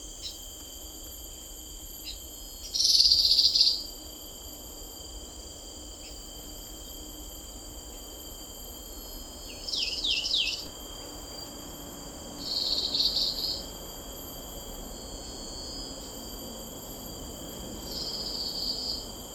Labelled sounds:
Great Iora (Aegithina lafresnayei)
- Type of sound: song
- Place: Mersing District (near Kahang), Johor, Malaysia
- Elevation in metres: 60
- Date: 2022-05-25 11:01